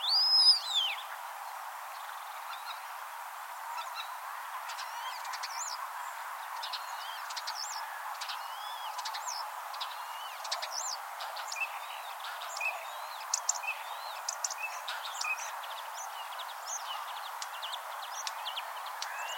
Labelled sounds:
Common Starling (Sturnus vulgaris)
- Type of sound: song